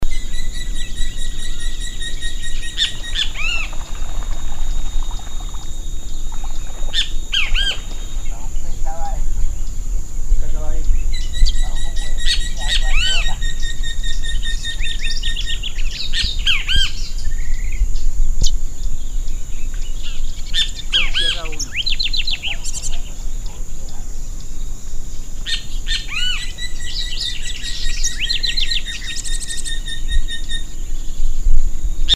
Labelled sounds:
Spot-breasted Woodpecker (Colaptes punctigula)
- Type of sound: song
- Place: Colombia Colombia, Valle del Cauca, Municipio de Andalucía, Corregimiento Campo Alegre, Finca Charco de Oro, Humedal La Bolsa, Colombia
- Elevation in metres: 900
- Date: 2010-03-13 10:00